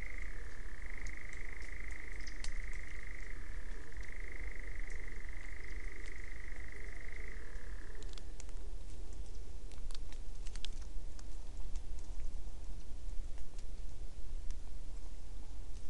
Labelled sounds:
Eurasian Woodcock (Scolopax rusticola)
- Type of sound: nocturnal flight call